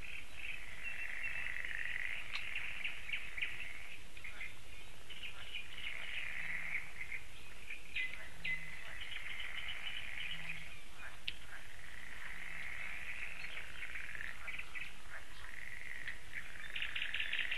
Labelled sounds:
Eurasian Bittern (Botaurus stellaris)
- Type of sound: song